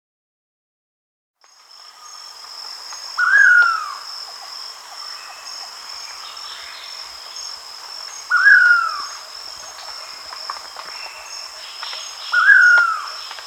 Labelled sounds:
Blue-headed Pitta (Hydrornis baudii)
- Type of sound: song
- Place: Danum Valley, Sabah, Borneo, Malaysia
- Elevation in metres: 280